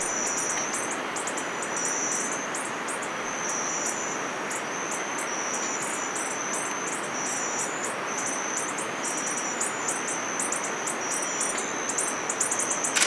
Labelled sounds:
Snowcap (Microchera albocoronata)
- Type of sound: call
- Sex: male
- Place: Pejibaye District, Cartago Province, Costa Rica
- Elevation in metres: 750
- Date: 2021-12-27 10:00
- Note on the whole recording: Male snowcap defending territory while feeding. Female snowcap and male crowned woodnymph nearby would occasionally confront the male recorded here. Filter applied below 2 kHz to reduce wind noise